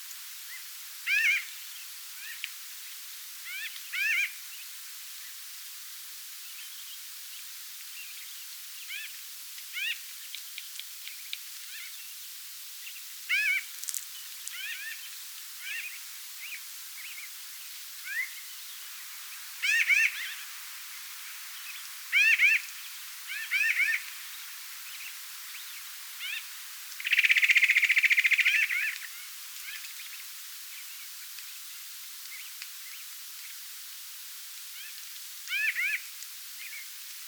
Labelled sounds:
Pinyon Jay (Gymnorhinus cyanocephalus)
- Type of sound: call